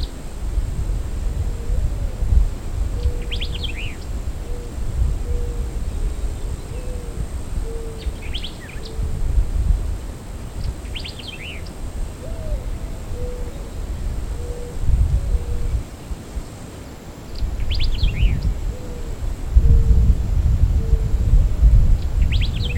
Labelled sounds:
White-eyed Vireo (Vireo griseus)
- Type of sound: song